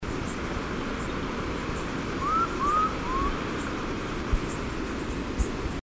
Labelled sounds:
Rufous-bellied Nighthawk (Lurocalis rufiventris)
- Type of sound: song
- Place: Napo: pass of Cord. de los Guacamayos, Ecuador
- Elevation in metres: 2300
- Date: 1991-12-18 18:45